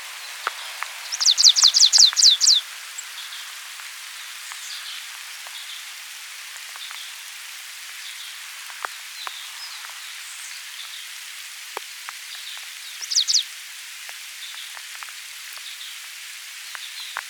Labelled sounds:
Stripe-tailed Yellow Finch (Sicalis citrina)
- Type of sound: song